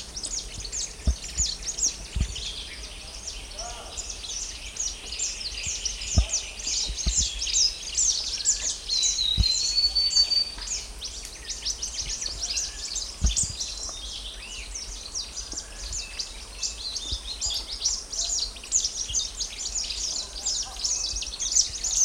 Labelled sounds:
Chinese Leaf Warbler (Phylloscopus yunnanensis)
- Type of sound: song